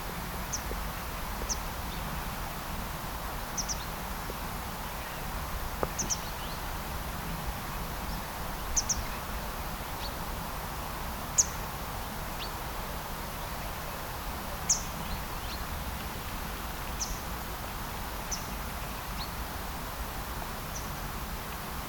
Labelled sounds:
Grey Wagtail (Motacilla cinerea)
- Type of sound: flight call
- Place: Zagreb, Grad Zagreb, Croatia
- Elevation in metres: 110
- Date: 2022-10-02 10:30